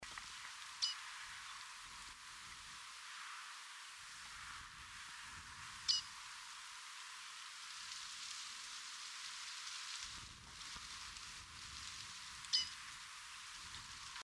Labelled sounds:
Red-winged Blackbird (Agelaius phoeniceus)
- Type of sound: call
- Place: Glen Haven, Leelanau County, Michigan, United States
- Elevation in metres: 180
- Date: 2016-05-30 12:00